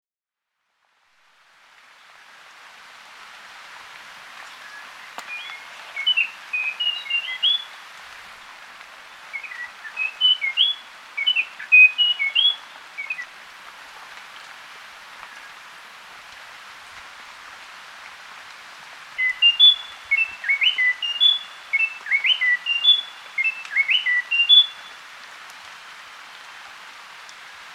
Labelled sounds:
Munchique Wood Wren (Henicorhina negreti)
- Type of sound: song
- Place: Road from Urrao to Carmen del Atrato, Antioquia, Colombia
- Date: 2011-02-08 10:00